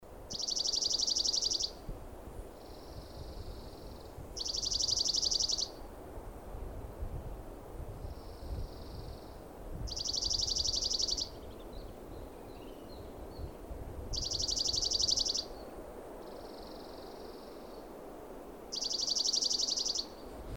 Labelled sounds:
Dark-eyed Junco (Junco hyemalis)
- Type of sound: song
- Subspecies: townsendi
- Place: La Corona Arriba, Sierra San Pedro Martir, Baja California, Mexico
- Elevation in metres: 2400
- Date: 2001-06-15